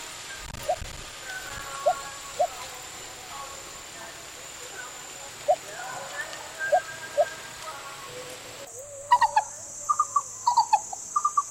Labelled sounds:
Lesser Coucal (Centropus bengalensis)
- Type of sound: call, song
- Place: Lore Lindu National Park, Sulawesi, Indonesia
- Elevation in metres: 1900
- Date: 2014-09-09 12:00